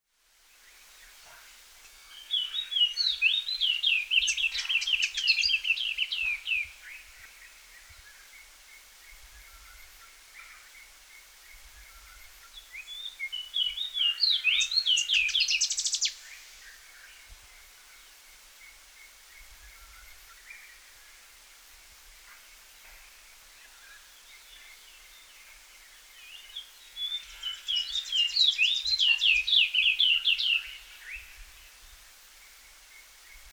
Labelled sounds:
Green White-eye (Zosterops stuhlmanni)
- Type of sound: song
- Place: Rubanda, Kabale, Western Region, Uganda
- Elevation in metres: 2400
- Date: 2015-02-26 05:52
- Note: Habitat: garden, fields